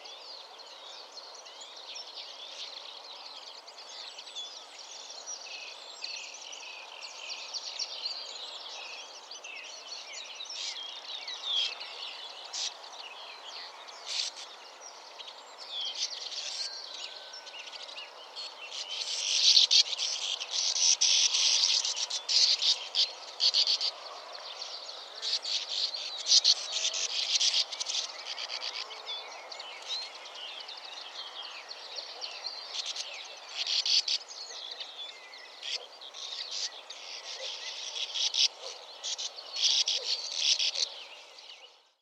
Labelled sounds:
Sand Martin (Riparia riparia)